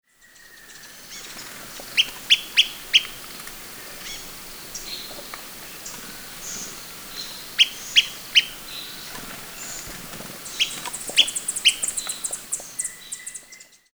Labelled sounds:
Tropical Pewee (Contopus cinereus)
- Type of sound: canto
- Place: Mata dos Caetés, Vargem Alta-ES, Espírito Santo, Brazil
- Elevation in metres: 940
- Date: 2017-07-13 08:45
- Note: habitat:Mata Atlântica - altitude; recorder:Sony PCM-M10; microphone:Sennheiser ME-066; volume setting:7.; weather:Nublado